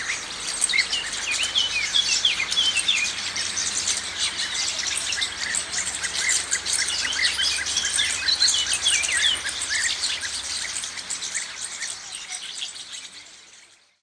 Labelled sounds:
Rosy Starling (Pastor roseus)